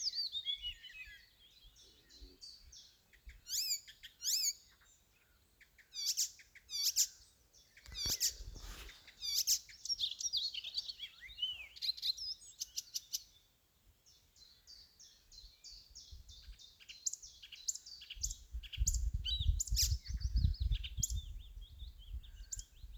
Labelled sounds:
Icterine Warbler (Hippolais icterina)
- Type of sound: song